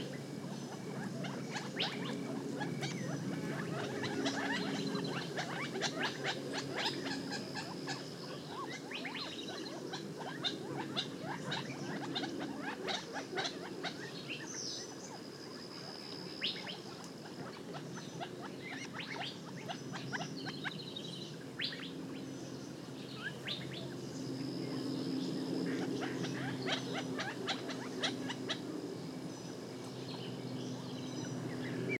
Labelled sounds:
Gambel's Quail (Callipepla gambelii)